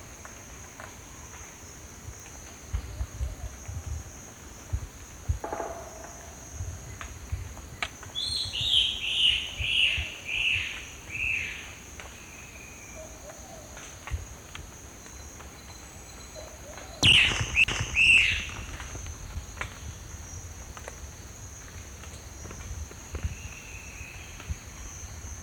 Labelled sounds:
Reddish-winged Bare-eye (Phlegopsis erythroptera)